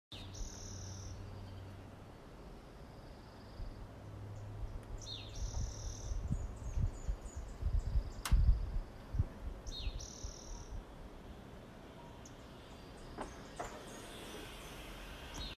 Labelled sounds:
Spotted Towhee (Pipilo maculatus)
- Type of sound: song
- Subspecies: oregonus
- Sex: male
- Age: adult
- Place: Manzanita, Tillamook County, Oregon, United States
- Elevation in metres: 16
- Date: 2020-05-15 16:30
- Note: This bird has been singing in our yard for weeks. I recorded because the initial note is distinctive compared to "yardbirds" I've heard for decades in coastal Marin Co., California (ssp. falcifer), and the song is more clarion, not as scratchy as the California birds (at least o my ear). He always sings from an exposed perch. Female was seen collecting nesting material on 14 May 2020